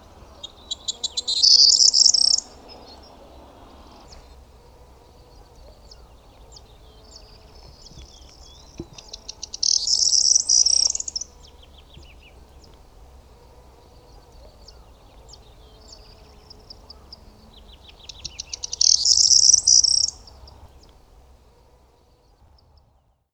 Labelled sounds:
Corn Bunting (Emberiza calandra)
- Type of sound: song